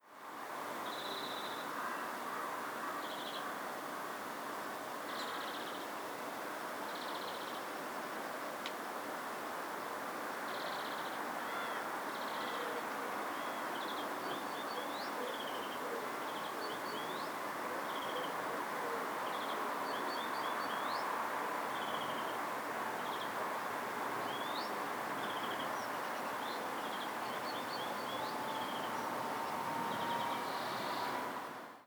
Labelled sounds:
European Greenfinch (Chloris chloris)
- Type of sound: call, subsong
- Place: Monument A Georges Brugmann (near Jette), Bruxelles, Belgium
- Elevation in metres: 40
- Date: 2020-03-24 04:21
- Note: NFC-recording Editing: +15 db, Hi-pass: 1500 Hz -6db